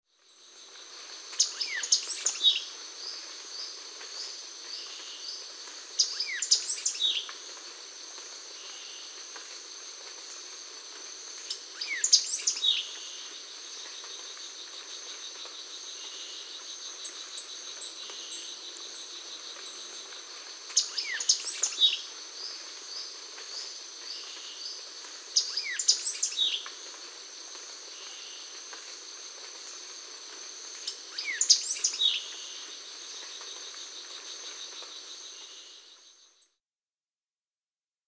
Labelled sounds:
Olive-backed Euphonia (Euphonia gouldi)
- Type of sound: song
- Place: La Selva, Sarapiqui, Heredia, Costa Rica
- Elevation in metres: 70
- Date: 1997-11-29 10:00